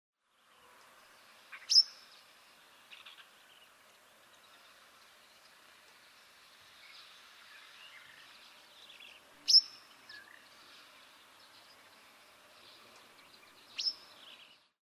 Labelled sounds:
Cape Wagtail (Motacilla capensis)
- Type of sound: call
- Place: Wakkerstroom area, Kwazulu-Natal, South Africa
- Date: 2014-11-06 11:00